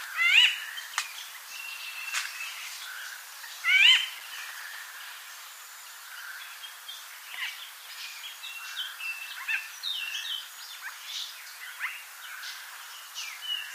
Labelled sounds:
Waller's Starling (Onychognathus walleri)
- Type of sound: call